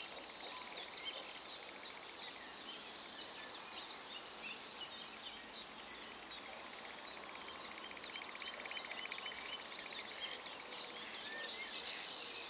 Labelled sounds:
Savi's Warbler (Locustella luscinioides)